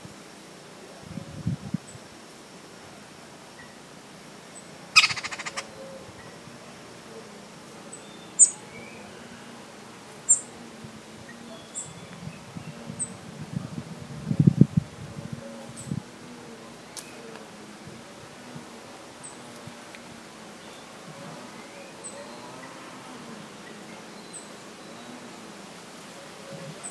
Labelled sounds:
Yucatan Woodpecker (Melanerpes pygmaeus)
- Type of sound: call